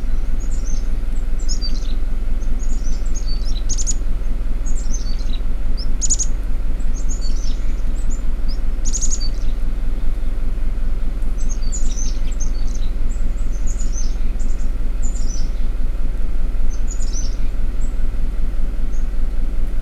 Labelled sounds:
Black-capped Chickadee (Poecile atricapillus)
- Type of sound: call